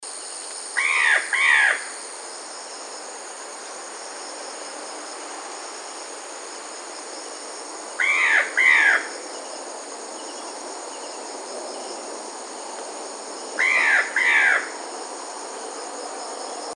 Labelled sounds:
Small Crow (Corvus samarensis)
- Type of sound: call
- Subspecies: samarensis
- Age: adult
- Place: Near waterfall trail, Samar National Park, Eastern Visayas, Philippines
- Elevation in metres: 190
- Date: 2020-02-22 07:49